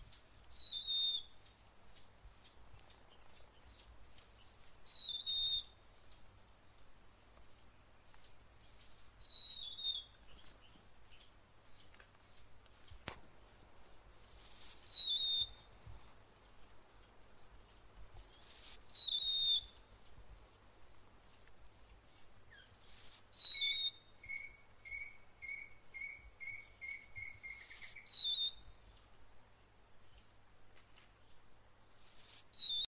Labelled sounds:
Buff-breasted Mountain Tanager (Dubusia taeniata)
- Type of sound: song